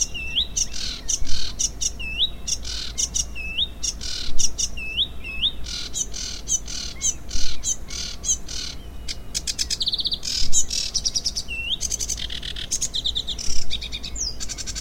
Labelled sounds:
Sedge Warbler (Acrocephalus schoenobaenus)
- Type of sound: song